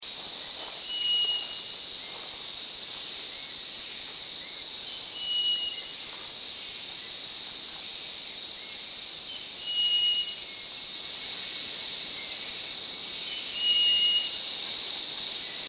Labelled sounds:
Rufous-winged Philentoma (Philentoma pyrhoptera)
- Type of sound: song
- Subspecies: pyrhoptera
- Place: Sabah: Sepilok, Borneo, Malaysia
- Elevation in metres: 30
- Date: 1996-07-24 15:20